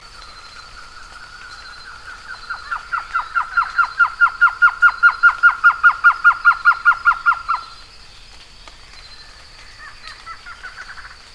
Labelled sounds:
Blue-crowned Trogon (Trogon curucui)
- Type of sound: song
- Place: Chapada de Araripe, Ceará, Brazil
- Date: 2004-01-30 06:45
- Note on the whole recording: ID certainty 90%. (Archiv. tape 305 side A track 8 seq. A)